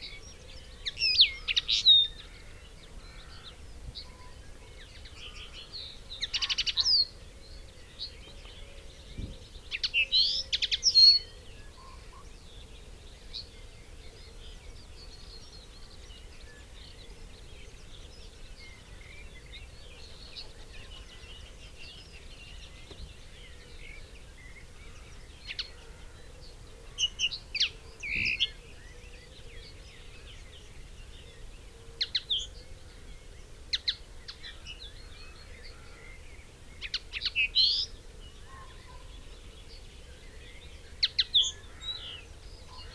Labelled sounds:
Common Linnet (Linaria cannabina)